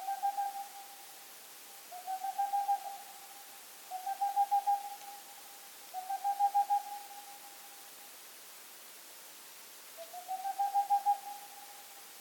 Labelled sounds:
Boreal Owl (Aegolius funereus)
- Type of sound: song